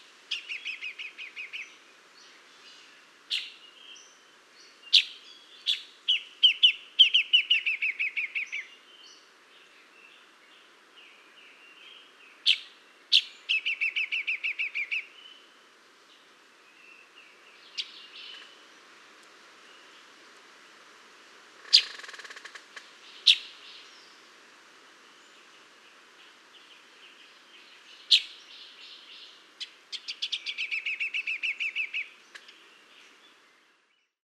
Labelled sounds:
Sharpe's Greenbul (Phyllastrephus alfredi)
- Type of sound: song